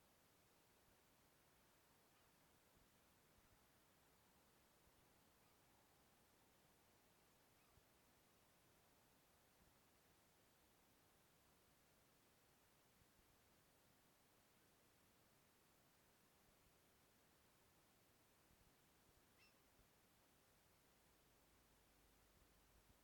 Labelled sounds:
Common Gull (Larus canus)
- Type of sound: nocturnal flight call
- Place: Scaldwell, Northamptonshire, United Kingdom
- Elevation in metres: 110
- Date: 2021-03-02 21:37